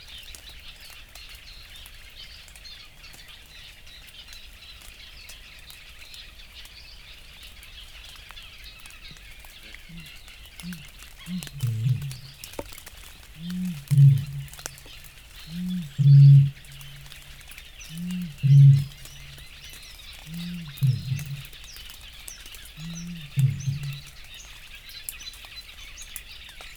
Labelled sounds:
Eurasian Bittern (Botaurus stellaris)
- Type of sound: song